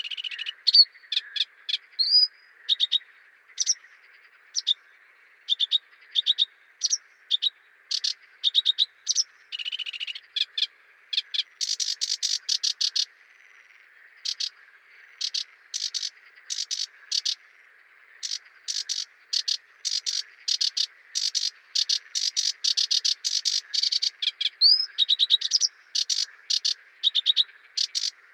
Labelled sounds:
Sedge Warbler (Acrocephalus schoenobaenus)
- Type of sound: song